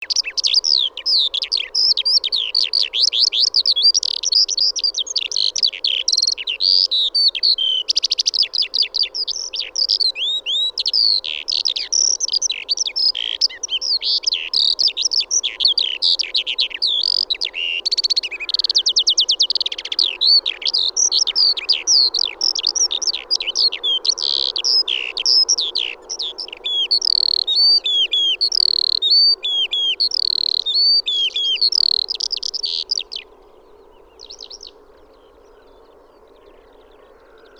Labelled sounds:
Eurasian Skylark (Alauda arvensis)
- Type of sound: song
- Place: Beauvoir, Manche, Lower Normandy, France
- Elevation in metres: 10
- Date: 2011-03-25 19:00